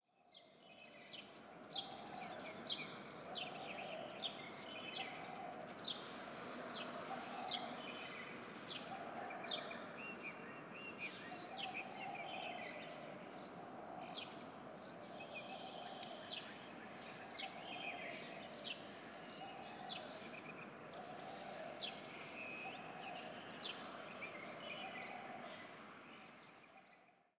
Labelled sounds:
Eyebrowed Thrush (Turdus obscurus)
- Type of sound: call
- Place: Tianlin Community, Shanghai, China
- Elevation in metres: 10
- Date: 2023-05-10 05:51